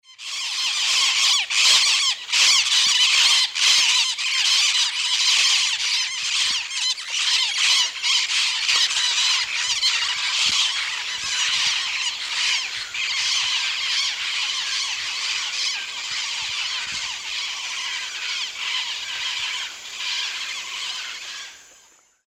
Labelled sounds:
Bronze-winged Parrot (Pionus chalcopterus)
- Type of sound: flight call
- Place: Esmeraldas: San Miguel, Río Cayapas, Ecuador
- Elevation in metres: 70
- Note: Moore et al. 2013: Bird Sounds of Ecuador DVD Flushed flock